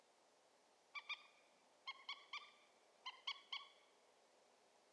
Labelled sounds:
Common Moorhen (Gallinula chloropus)
- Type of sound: nocturnal flight call
- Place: Neede, Berkelland, Gelderland, Netherlands
- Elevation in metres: 20
- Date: 2021-02-27 03:00